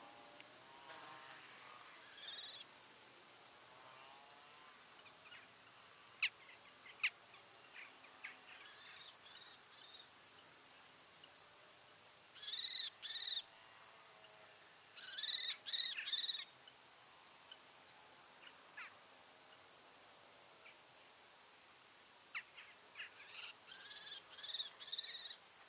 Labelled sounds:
Common Kestrel (Falco tinnunculus)
- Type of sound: alarm call